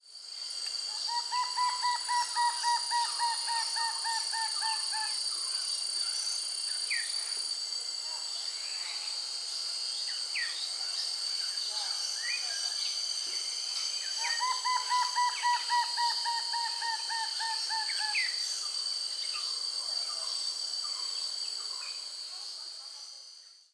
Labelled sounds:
Diard's Trogon (Harpactes diardii)
- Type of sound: song
- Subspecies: sumatranus
- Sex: male
- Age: adult
- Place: Panti Bird Sanctuary, Johor, Malaysia
- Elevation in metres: 10
- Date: 2022-08-07 10:30